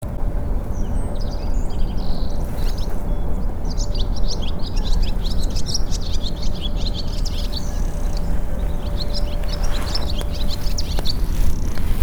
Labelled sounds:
Barn Swallow (Hirundo rustica)
- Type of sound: song
- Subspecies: gutturalis
- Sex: male
- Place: Sibirtsevo, Chernigovskiy rayon, Primorskiy kray, Russian Federation
- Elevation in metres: 70
- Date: 2015-04-22 07:30